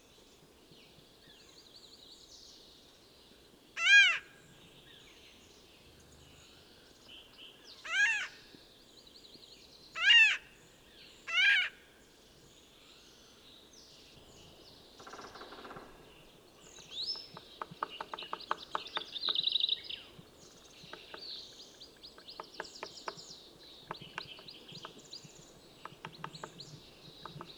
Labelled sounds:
Acorn Woodpecker (Melanerpes formicivorus)